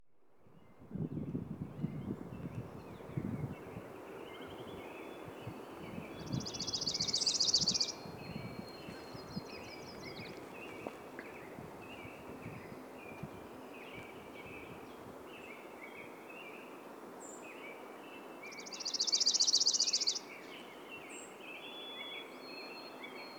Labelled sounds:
Palm Warbler (Setophaga palmarum)
- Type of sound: song
- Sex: male
- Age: adult
- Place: Dundee, Prince Edward Island, Canada
- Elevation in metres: 10
- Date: 2022-05-06 06:04